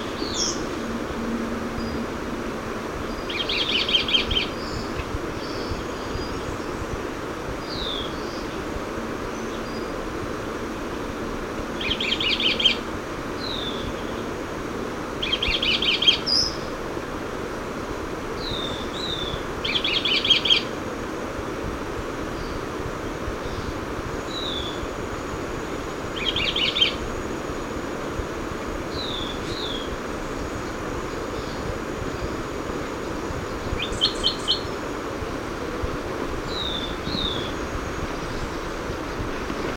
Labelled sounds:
Orange-bellied Euphonia (Euphonia xanthogaster)
- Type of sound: song